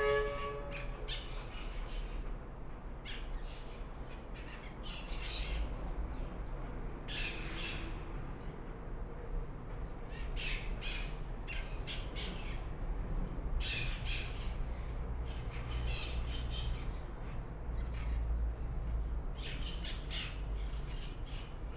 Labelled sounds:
Mitred Parakeet (Psittacara mitratus)